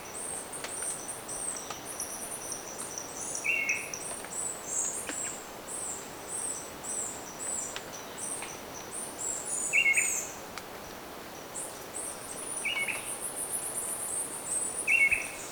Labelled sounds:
Grey-breasted Wood Wren (Henicorhina leucophrys)
- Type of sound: call